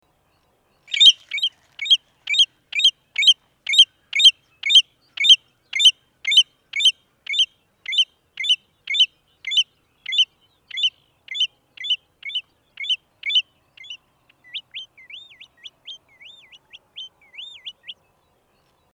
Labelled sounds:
American Golden Plover (Pluvialis dominica)
- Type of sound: song
- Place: Gaswell Road, Barrow, North Slope Borough, Alaska, United States
- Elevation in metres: 0
- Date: 2013-06-13 01:30
- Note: natural vocalization; song during a flight display from a bird over fairly dry tundra, with more complex calls given at the end of the cut as it landed